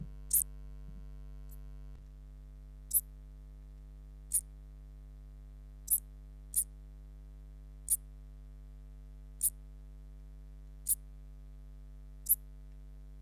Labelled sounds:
Uvarov's Marbled Bush-cricket (Eupholidoptera uvarovi)
- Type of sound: calling song
- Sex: male
- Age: adult
- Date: 2005-06-15 23:00
- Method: studio recording
- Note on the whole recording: original filename: EUUV0516.wav, Duett, Stereo: Spur1: CH6446, Spur2: CH6444 (beginnt)